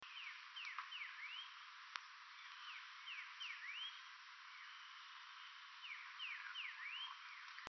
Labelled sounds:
Masked Saltator (Saltator cinctus)
- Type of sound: song
- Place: R. N. Rio Blanco, Caldas, Colombia
- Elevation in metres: 2800
- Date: 2008-02-11 17:15
- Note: Another one, rather heavily edited (intervals shortened, frequencies cut, to make it stand out the best compared to the other two recs.)